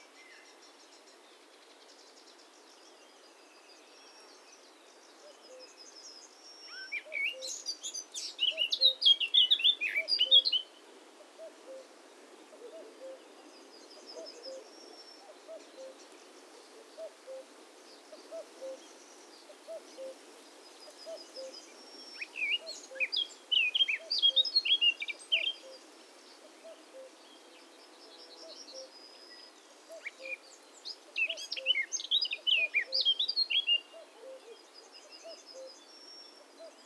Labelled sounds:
Eurasian Blackcap (Sylvia atricapilla)
- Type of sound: song